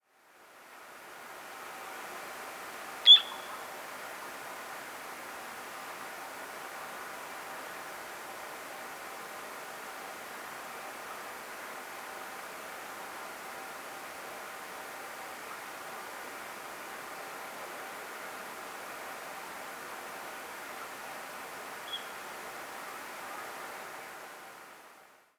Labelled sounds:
Little Ringed Plover (Charadrius dubius)
- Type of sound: nocturnal flight call
- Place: Hoboken, Antwerpen, Vlaanderen, Belgium
- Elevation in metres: 10
- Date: 2020-04-18 21:30